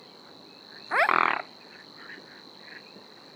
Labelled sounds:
Mute Swan (Cygnus olor)
- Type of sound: call
- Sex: male
- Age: adult
- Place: Saint-Vigor-d'Ymonville, Seine-Maritime, Normandy, MSH070, France
- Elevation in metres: 0
- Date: 2023-06-06 22:18